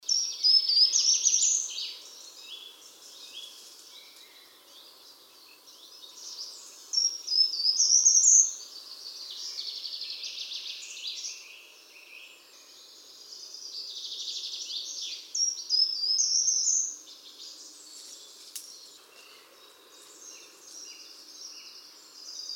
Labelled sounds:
Short-toed Treecreeper (Certhia brachydactyla)
- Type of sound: song
- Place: Mirebeau-sur-Bèze, Côte-d'Or, Bourgogne, France
- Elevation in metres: 200
- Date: 2012-04-25 08:00